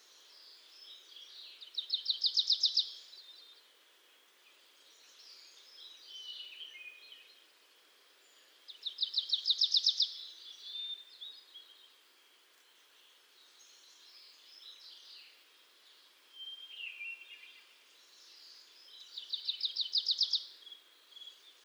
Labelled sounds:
Grace's Warbler (Setophaga graciae)
- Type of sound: song